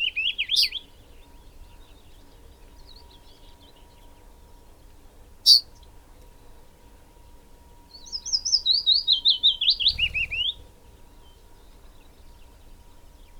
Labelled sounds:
Willow Warbler (Phylloscopus trochilus)
- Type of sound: song